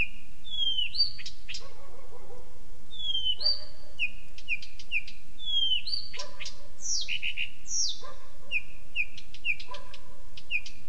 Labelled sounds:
Blyth's Reed Warbler (Acrocephalus dumetorum)
- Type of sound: song